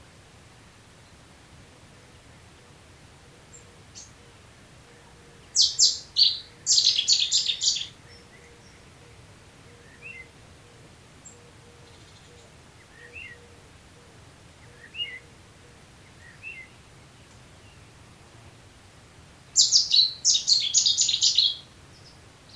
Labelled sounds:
Cetti's Warbler (Cettia cetti)
- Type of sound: song